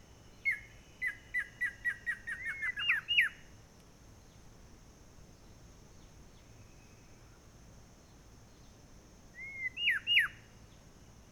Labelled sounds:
White-lined Antbird (Myrmoborus lophotes)
- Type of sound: ? song